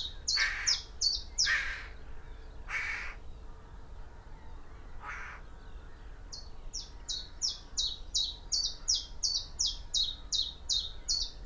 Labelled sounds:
Carrion Crow (Corvus corone)